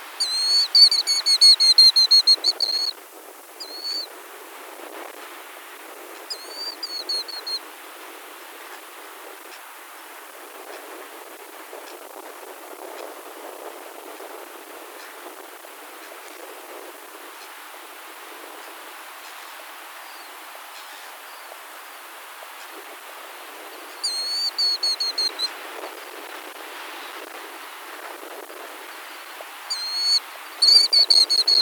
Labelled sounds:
Killdeer (Charadrius vociferus)
- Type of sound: call